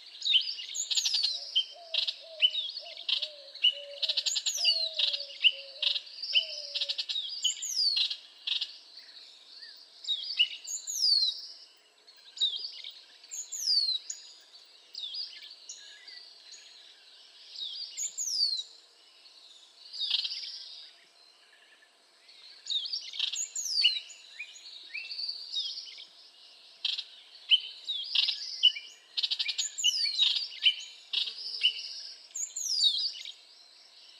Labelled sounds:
Streak-backed Oriole (Icterus pustulatus)
- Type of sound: dawn song